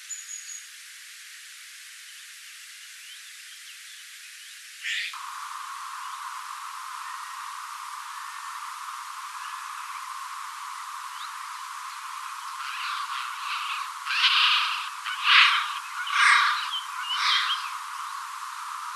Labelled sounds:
Eurasian Jay (Garrulus glandarius)